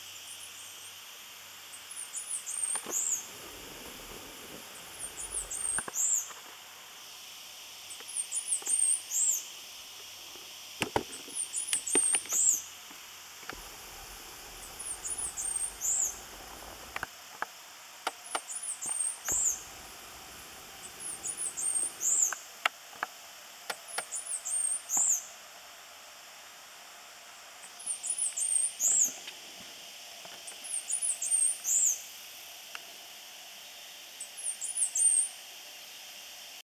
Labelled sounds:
Black-headed Brushfinch (Arremon atricapillus)
- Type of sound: call